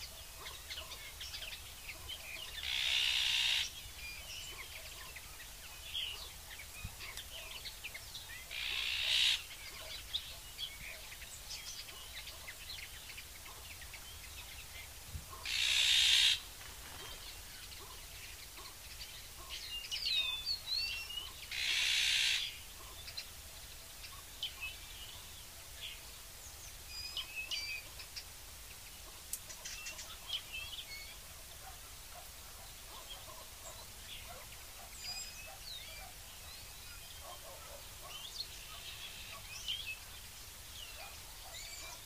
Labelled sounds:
Common Linnet (Linaria cannabina)